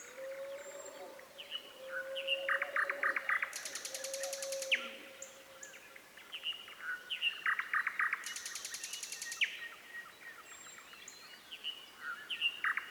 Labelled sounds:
Thrush Nightingale (Luscinia luscinia)
- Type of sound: song